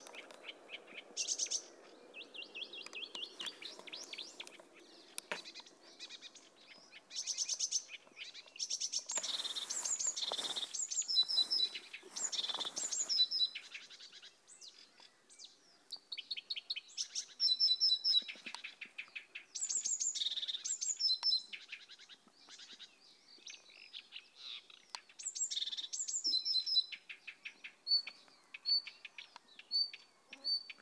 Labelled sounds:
Blyth's Reed Warbler (Acrocephalus dumetorum)
- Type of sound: song
- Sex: male
- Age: adult
- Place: Kragtorpvika, Aurskog-Høland, Viken fylke, Norway
- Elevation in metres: 130
- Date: 2020-06-16 02:36